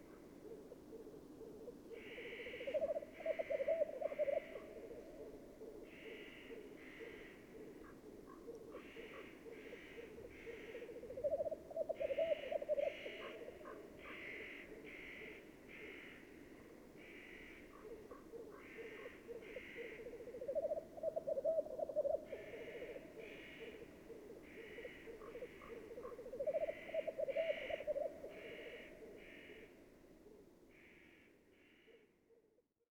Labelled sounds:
Black Grouse (Lyrurus tetrix)
- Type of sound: song